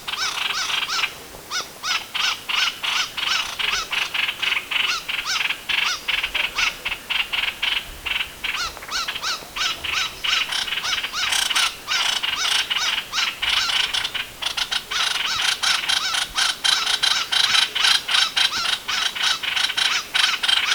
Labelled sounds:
Shelley's Greenbul (Arizelocichla masukuensis)
- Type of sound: call